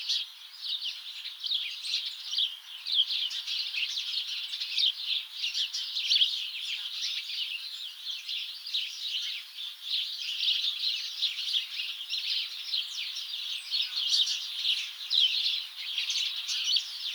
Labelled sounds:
House Sparrow (Passer domesticus)